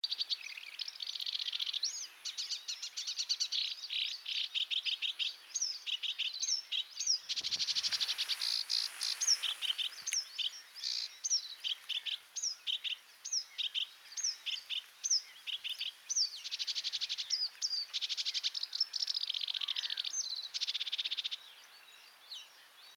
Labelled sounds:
Sedge Warbler (Acrocephalus schoenobaenus)
- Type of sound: song
- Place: Havelland (near Havelaue), Brandenburg, Germany
- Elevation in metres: 20
- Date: 2019-05-01 11:21